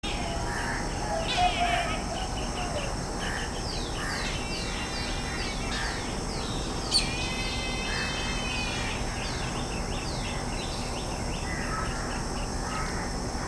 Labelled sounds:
Brahminy Kite (Haliastur indus)
- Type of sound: call
- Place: Bardez (near Calangute), North Goa, Goa, India
- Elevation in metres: 10
- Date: 2014-11-20 08:00